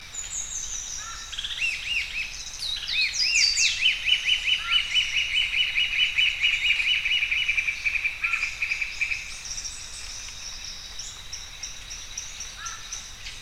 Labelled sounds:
White-collared Foliage-gleaner (Anabazenops fuscus)
- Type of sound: call
- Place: Boa Nova humid area, Bahia, Brazil
- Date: 2004-02-06 08:00
- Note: ID certainty 100%. (Archiv. tape 309 side A track 3 seq. B)